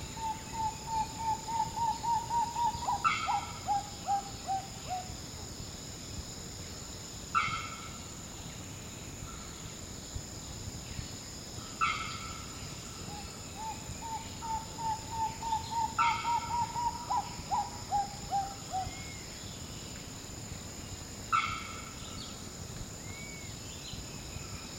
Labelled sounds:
Short-tailed Antthrush (Chamaeza campanisona)
- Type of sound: song